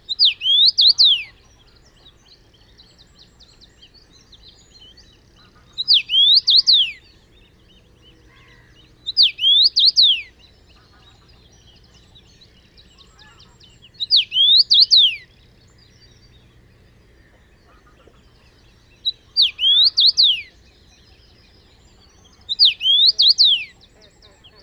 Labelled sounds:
Common Rosefinch (Carpodacus erythrinus)
- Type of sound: song